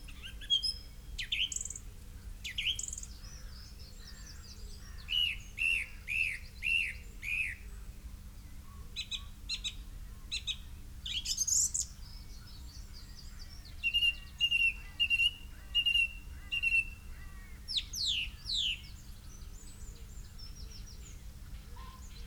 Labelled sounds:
Song Thrush (Turdus philomelos)
- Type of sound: song